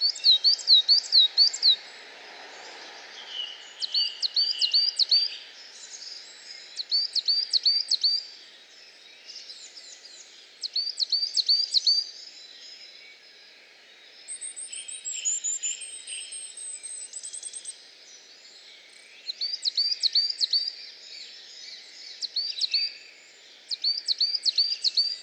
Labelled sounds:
Coal Tit (Periparus ater)